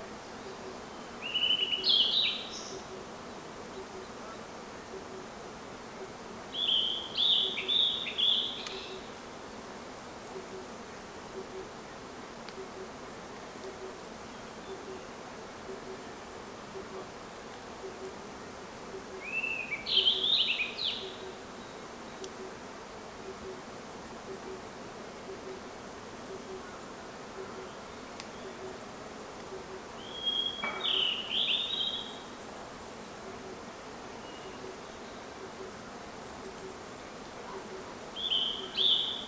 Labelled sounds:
Yellow-rumped Flycatcher (Ficedula zanthopygia)
- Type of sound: song